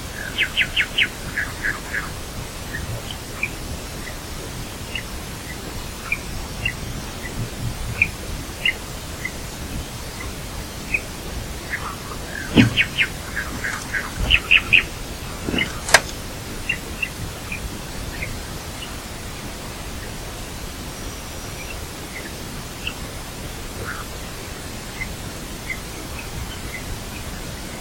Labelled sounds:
Greater Swamp Warbler (Acrocephalus rufescens)
- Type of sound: call
- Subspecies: ansorgei
- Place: Shakawe, Botswana
- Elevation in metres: 1000
- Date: 2011-10-15 16:00